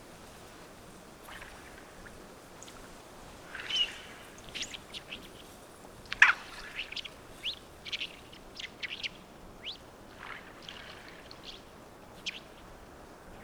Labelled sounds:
Mandarin Duck (Aix galericulata)